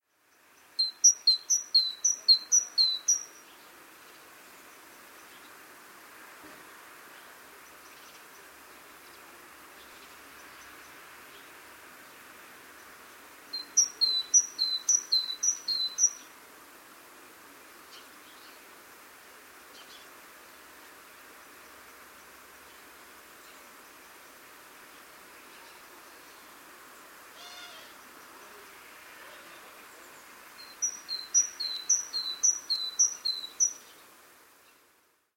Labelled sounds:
Great Tit (Parus major)
- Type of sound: song
- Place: Moirans, France
- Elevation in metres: 220
- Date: 2000-01-04